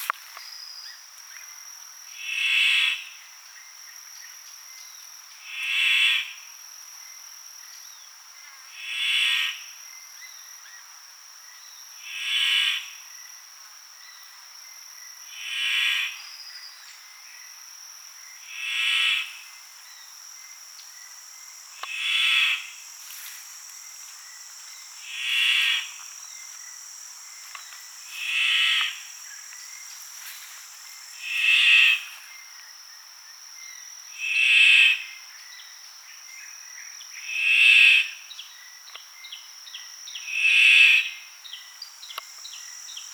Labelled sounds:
Willard's Sooty Boubou (Laniarius willardi)
- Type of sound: call